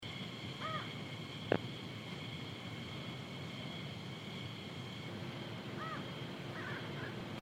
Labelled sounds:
Spot-tailed Sparrowhawk (Accipiter trinotatus)
- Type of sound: call
- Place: Tapakolintang, Sulawesi (near Kotamobagu/Dumoge Bone), Indonesia
- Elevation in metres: 600
- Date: 2014-10-07 09:55